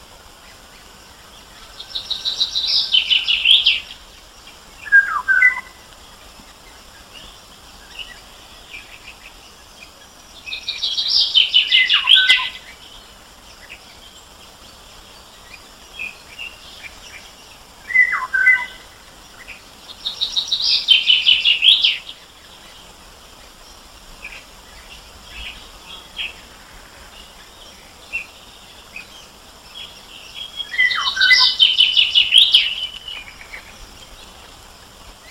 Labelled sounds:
Eurasian Golden Oriole (Oriolus oriolus)
- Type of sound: song